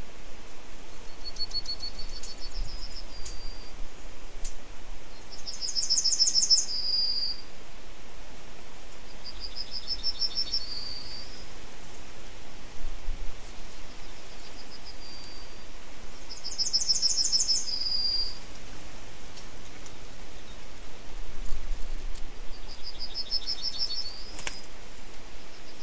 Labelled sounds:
Yellowhammer (Emberiza citrinella)
- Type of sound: song